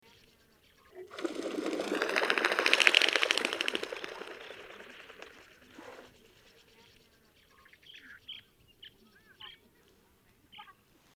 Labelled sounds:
Spectacled Eider (Somateria fischeri)
- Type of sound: takeoff noise
- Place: Freshwater Lake, Barrow, North Slope Borough, Alaska, United States
- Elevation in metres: 10
- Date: 2013-06-13 01:20